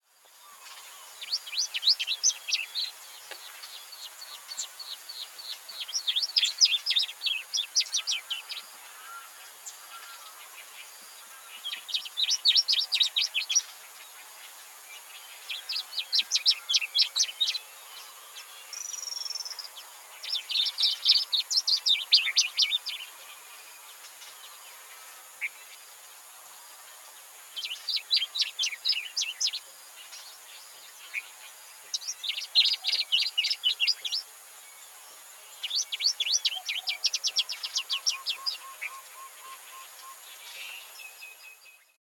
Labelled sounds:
Dusky Warbler (Phylloscopus fuscatus)
- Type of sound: song, subsong
- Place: Phnom Krom rice fields, Cambodia
- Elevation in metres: 10
- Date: 2024-03-29 08:00